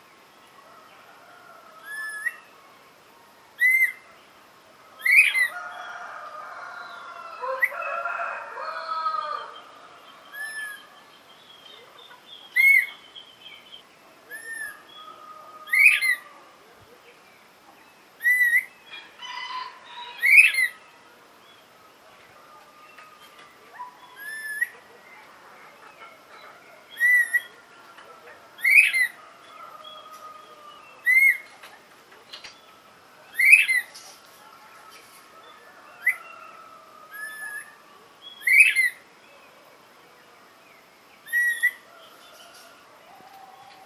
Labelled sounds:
Brown-crested Flycatcher (Myiarchus tyrannulus)
- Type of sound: song